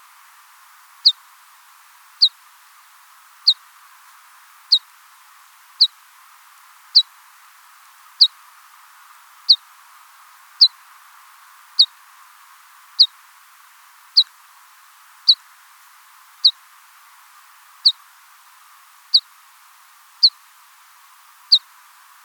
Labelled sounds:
Red-throated Pipit (Anthus cervinus)
- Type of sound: alarm call